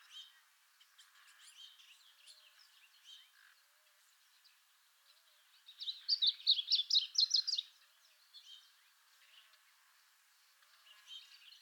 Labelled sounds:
Varied Bunting (Passerina versicolor)
- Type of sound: subsong